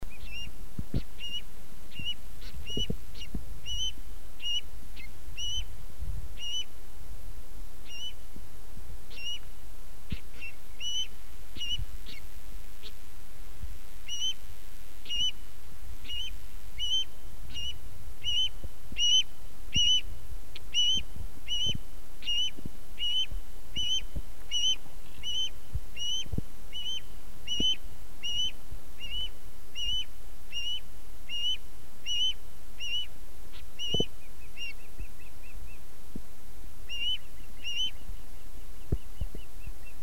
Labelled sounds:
Western Osprey (Pandion haliaetus)
- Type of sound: flight display
- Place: Puerto Lopez Mateo, 5 km inland, Mexico
- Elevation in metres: 30
- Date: 2007-03-18 06:50
- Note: bird returning to nest with fish, calling while doing a flight display, mate answering